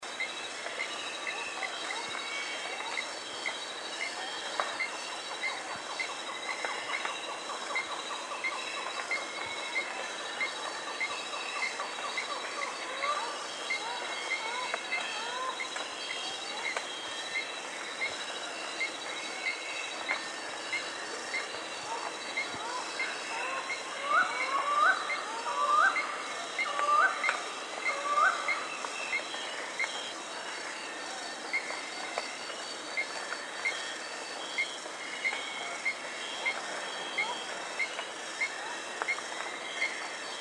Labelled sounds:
Slaty-backed Forest Falcon (Micrastur mirandollei)
- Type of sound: call, subsong
- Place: Parque Estadual Chandless, Santa Rosa do Purus, Acre, Brazil
- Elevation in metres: 250
- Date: 2008-08-04 6:20
- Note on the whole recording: DCB 624-2A